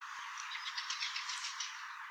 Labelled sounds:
Fieldfare (Turdus pilaris)
- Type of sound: alarm call
- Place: Maarssen, Maarssen, Utrecht, Netherlands
- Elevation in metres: 0
- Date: 2017-01-08 13:00